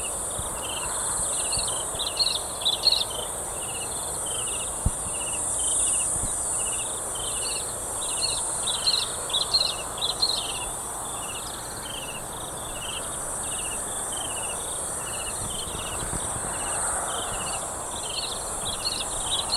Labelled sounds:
Long-billed Crombec (Sylvietta rufescens)
- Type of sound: call